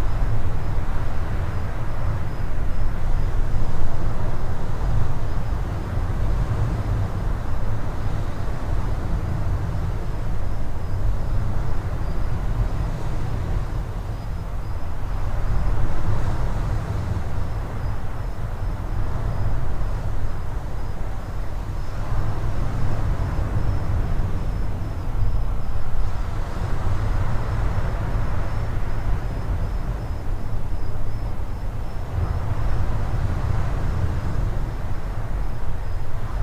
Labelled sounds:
White-rumped Swift (Apus caffer)